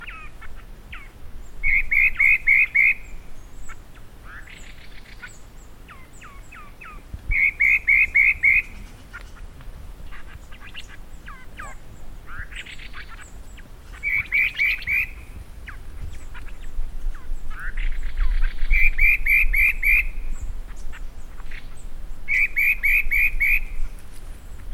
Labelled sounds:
Spot-breasted Parrotbill (Paradoxornis guttaticollis)
- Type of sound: call, song
- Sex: female, male
- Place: Doi Lang, Fang, Chiang Mai, Thailand
- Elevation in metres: 1500
- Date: 2013-10-23 10:00
- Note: A pair of birds were calling each other